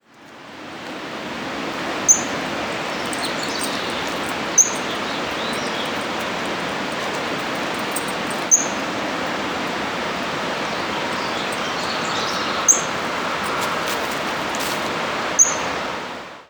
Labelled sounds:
Cordilleran Flycatcher (Empidonax occidentalis)
- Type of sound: begging call
- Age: juvenile
- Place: Old St Vrain Rd, Boulder Cty, CO, United States
- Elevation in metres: 1700
- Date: 2023-07-10 10:51
- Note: Juvenile sitting on a fence with adult in tree just behind